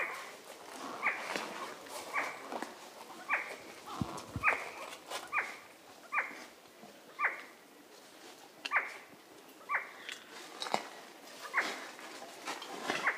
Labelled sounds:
Resplendent Quetzal (Pharomachrus mocinno)
- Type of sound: call